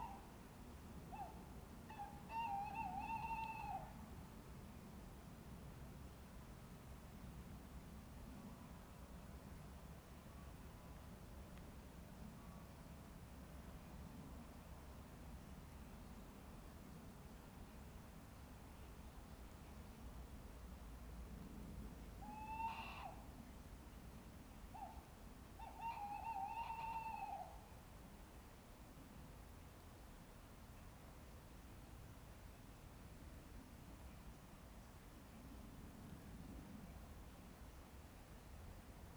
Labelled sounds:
Tawny Owl (Strix aluco)
- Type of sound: song